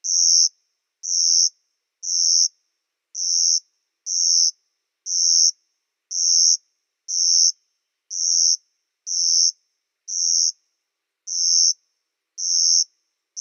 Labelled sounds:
Baikal Bush Warbler (Locustella davidi)
- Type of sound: song